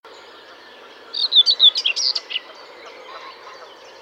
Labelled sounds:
Common Whitethroat (Curruca communis)
- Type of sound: song
- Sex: male
- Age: adult
- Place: Geel, Antwerpen, Vlaanderen, Belgium
- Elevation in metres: 20
- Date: 2020-05-03 07:00